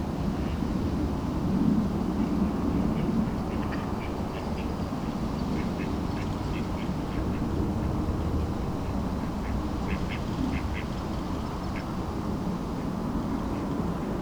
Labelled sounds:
Mallard (Anas platyrhynchos)
- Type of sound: nocturnal flight call
- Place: Mouroux, Seine-et-Marne, Île-de-France, France
- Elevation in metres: 140
- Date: 2024-03-28 01:00